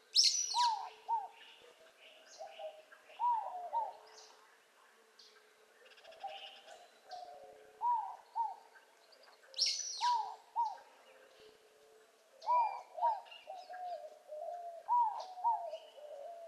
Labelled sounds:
Inca Dove (Columbina inca)